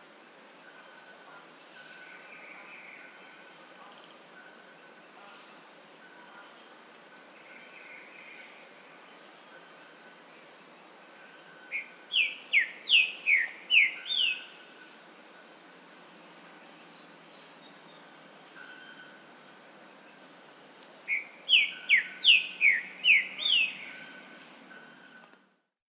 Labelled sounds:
Green-winged Saltator (Saltator similis)
- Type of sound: song